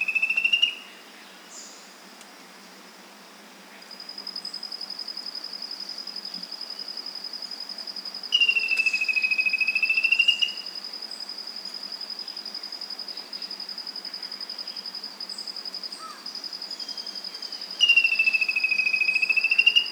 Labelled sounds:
Rufous-capped Antthrush (Formicarius colma)
- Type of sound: song